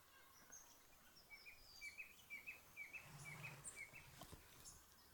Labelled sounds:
Klages's Antwren (Myrmotherula klagesi)
- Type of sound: song
- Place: Anavilhanas Archipelago, Amazonas, Brazil
- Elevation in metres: 10
- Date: 2020-12-26 08:00